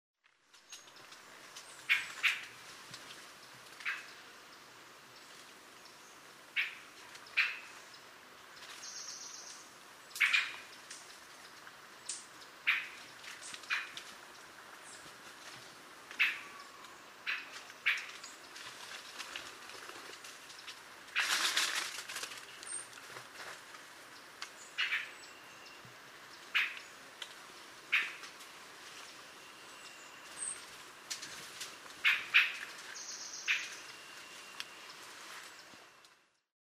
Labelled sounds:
Black-hooded Thrush (Turdus olivater)
- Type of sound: call
- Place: San Antonio area, Perija, Cesar, Colombia
- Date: 2021-11-09 16:30